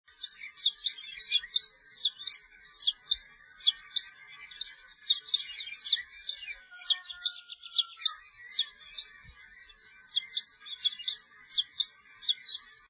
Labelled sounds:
Blue-and-yellow Tanager (Rauenia bonariensis)
- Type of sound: song
- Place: Las Lajas, Catamarca, Argentina
- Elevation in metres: 1200
- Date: 2005-11-20 06:00